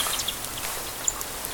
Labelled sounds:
Little Bunting (Emberiza pusilla)
- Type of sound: call, flight call
- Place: Den Hoorn, Texel, North Holland, Netherlands
- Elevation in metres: 10
- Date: 2023-10-08 10:50
- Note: just a short one, 5th or 6th bird of the day